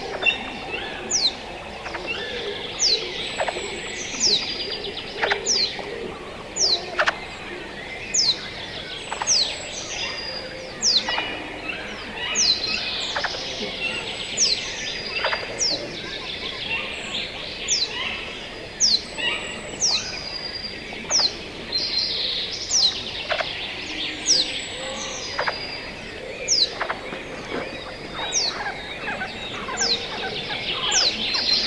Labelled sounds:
Western Marsh Harrier (Circus aeruginosus)
- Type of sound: alarm call, call, flight call, song
- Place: Trögden, Uppsala län, Sweden
- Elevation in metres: 10
- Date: 2019-04-21 05:04
- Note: Circus aeruginosus has many calls, but this somewhat Pica pica like one (compare i.a. XC441559), best heard 00:06, I've never heard before. Does anyone know what kind of call it is? A pair of Circus aeruginosus were present and both genders clearly seen